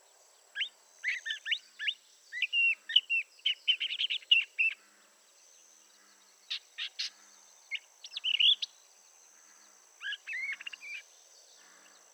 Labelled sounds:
Crissal Thrasher (Toxostoma crissale)